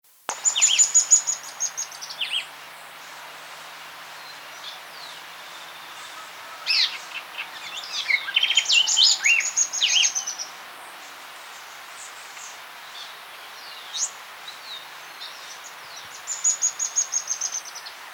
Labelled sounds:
Ash-browed Spinetail (Cranioleuca curtata)
- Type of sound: song
- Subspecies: curtata
- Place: Laguna Pedro Palo (alrededores: Ruta a Tena y camino entrada a la laguna), Tena, Cundinamarca, Colombia
- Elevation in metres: 2100
- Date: 2000-04-15 06:58